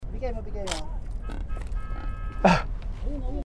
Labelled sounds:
Socotra Cormorant (Phalacrocorax nigrogularis)
- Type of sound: call
- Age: adult
- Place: Dubai, Dubai, United Arab Emirates
- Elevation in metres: 0
- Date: 2022-07-24 07:00